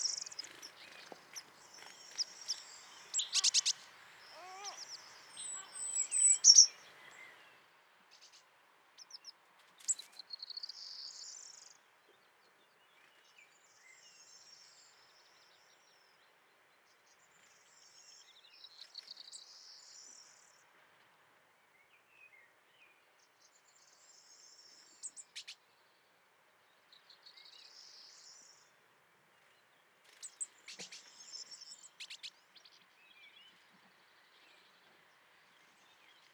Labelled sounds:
Eurasian Blue Tit (Cyanistes caeruleus)
- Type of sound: flight call
- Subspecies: ogliastrae
- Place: Rogliano, Haute-Corse, Corse, France
- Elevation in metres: 0
- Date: 2019-04-13 07:00